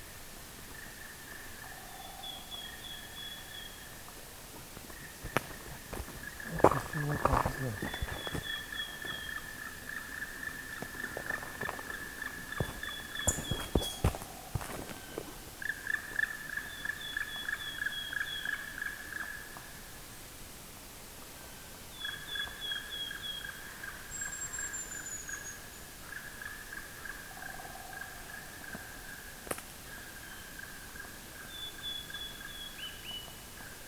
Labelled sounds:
Black Woodpecker (Dryocopus martius)
- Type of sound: call